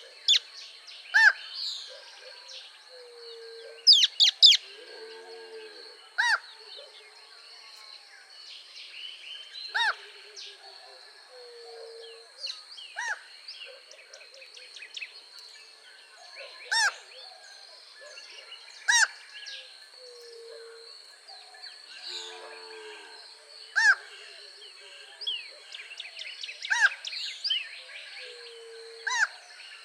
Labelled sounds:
Sinaloa Crow (Corvus sinaloae)
- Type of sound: call